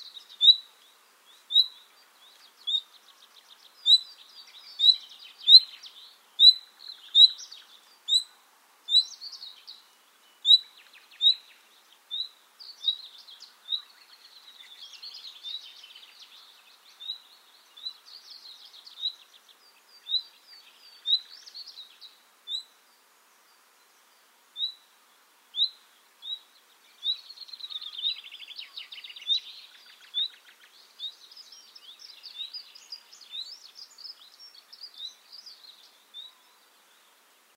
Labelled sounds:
Common Nightingale (Luscinia megarhynchos)
- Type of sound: call